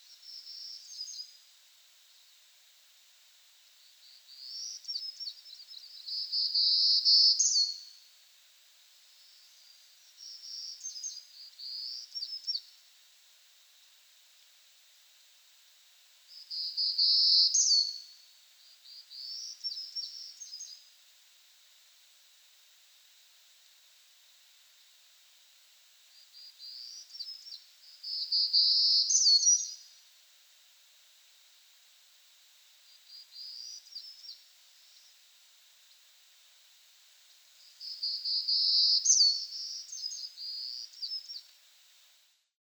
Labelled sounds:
Townsend's Warbler (Setophaga townsendi)
- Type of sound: song